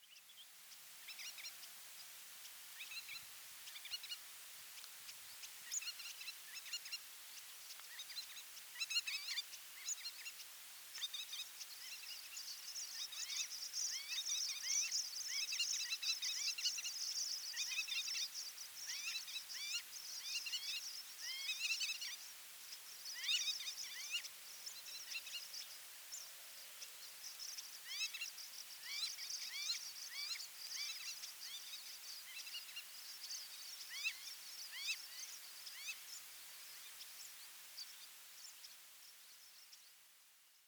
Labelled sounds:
African Wattled Lapwing (Vanellus senegallus)
- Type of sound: alarm call
- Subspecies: senegallus
- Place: Les Trois Marigots, Saint-Louis, Senegal
- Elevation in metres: 10
- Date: 2014-05-11 08:00
- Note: Pair alarming because of someone passing by presumed nesting site